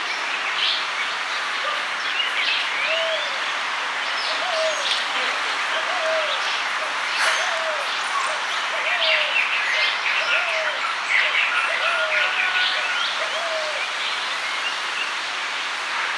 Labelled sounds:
Red-billed Pigeon (Patagioenas flavirostris)
- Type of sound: song
- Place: Planes de Renderos, San Salvador Department, El Salvador
- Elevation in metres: 900
- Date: 2018-05-08 06:40
- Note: Recording high-pass filtered and amplified 4x